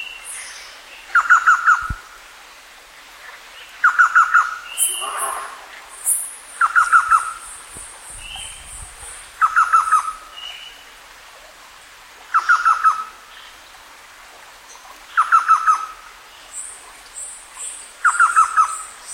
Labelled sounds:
Orange-breasted Trogon (Harpactes oreskios)
- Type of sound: song